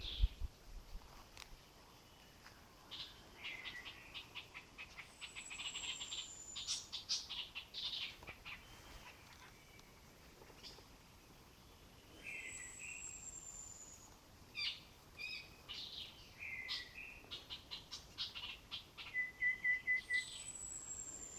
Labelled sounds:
Rufous-fronted Babbler (Cyanoderma rufifrons)
- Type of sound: song